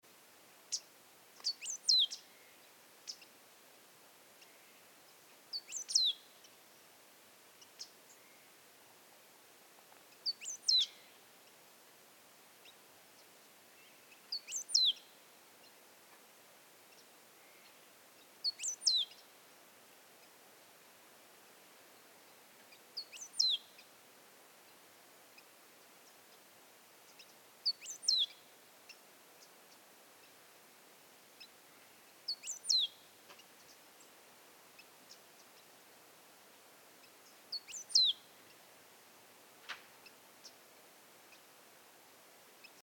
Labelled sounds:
Pampa Finch (Embernagra platensis)
- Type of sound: song
- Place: Parna Caparaó, Alto Caparaó, Minas Gerais, Brazil
- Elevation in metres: 2560
- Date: 2013-07-31 16:00
- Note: Main trail to the Pico da Bandeira (ES way). Singing in the shrub next to the streamlet